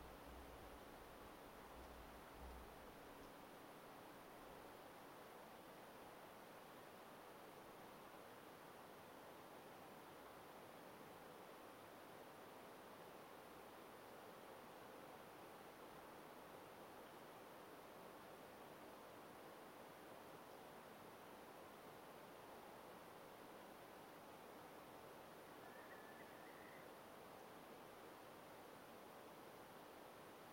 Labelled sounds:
Western Barn Owl (Tyto alba)
- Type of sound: nocturnal flight call